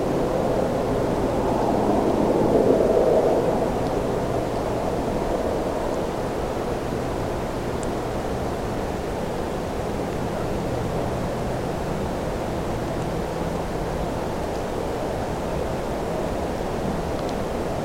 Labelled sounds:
Tawny Owl (Strix aluco)
- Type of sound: song